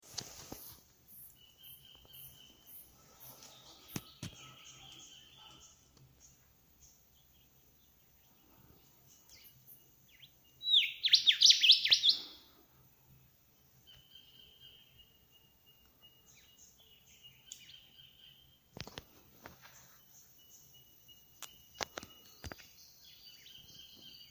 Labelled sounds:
Rufous Whistler (Pachycephala rufiventris)
- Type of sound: song
- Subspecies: rufiventris
- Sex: male
- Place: Faulconbridge, Blue Mountains City Council, New South Wales, Australia
- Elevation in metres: 460
- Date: 2018-12-07 07:06